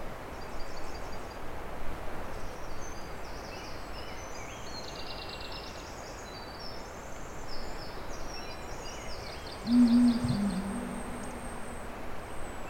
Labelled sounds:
Blakiston's Fish Owl (Bubo blakistoni)
- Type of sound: call